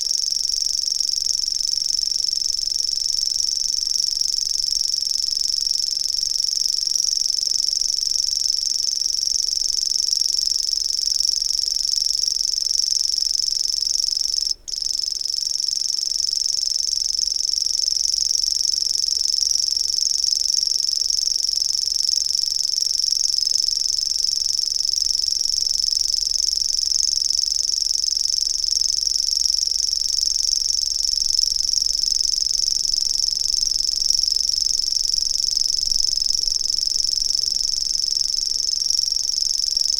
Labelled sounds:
Common Grasshopper Warbler (Locustella naevia)
- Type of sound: song